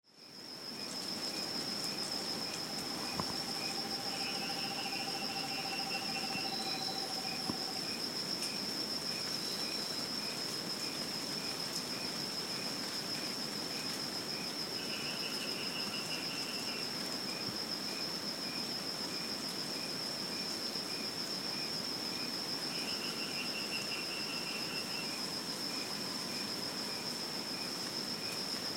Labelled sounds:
Foothill Screech Owl (Megascops roraimae)
- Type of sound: song
- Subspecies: napensis
- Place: Las Orquídeas - Nangaritza, Zamora Chinchipe (Tepuy 1), Ecuador
- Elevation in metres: 1400
- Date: 2014-07-16 05:30
- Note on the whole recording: Niels Krabbe, support in the final identification of the species